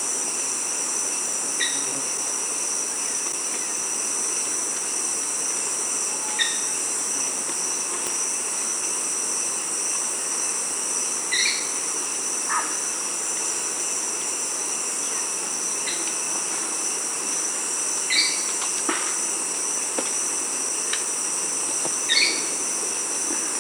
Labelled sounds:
White-bellied Tody-Tyrant (Hemitriccus griseipectus)
- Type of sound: call